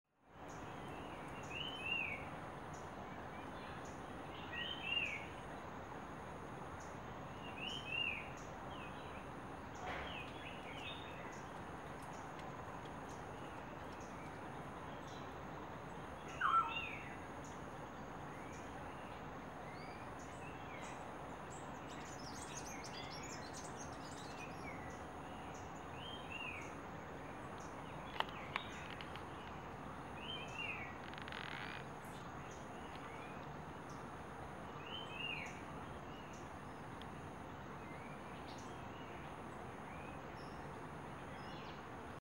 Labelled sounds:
Puff-throated Babbler (Pellorneum ruficeps)
- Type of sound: call, song
- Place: Bardez (near Penha de França), North Goa, Goa, India
- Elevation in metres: 40
- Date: 2019-06-12 09:12
- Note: Originally a mystery recording